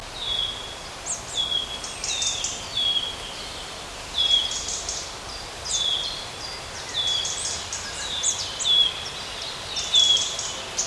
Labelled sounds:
Wood Warbler (Phylloscopus sibilatrix)
- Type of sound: call
- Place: Karlsruhe, Karlsruhe, Baden-Württemberg, Germany
- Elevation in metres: 120
- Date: 2015-06-21 11:30